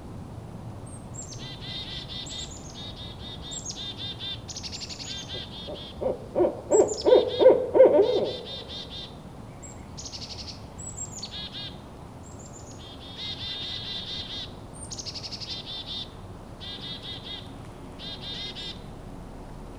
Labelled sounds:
Barred Owl (Strix varia)